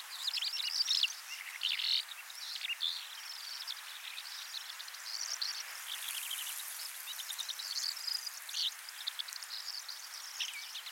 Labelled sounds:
Calandra Lark (Melanocorypha calandra)